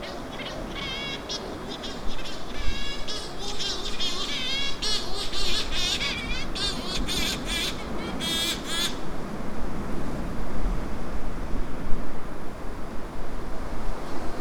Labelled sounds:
Cory's Shearwater (Calonectris borealis)
- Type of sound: call, flight call
- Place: Coast of Icod de los Vinos, Tenerife, Canary Islands, Spain
- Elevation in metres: 50
- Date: 2022-07-04 22:30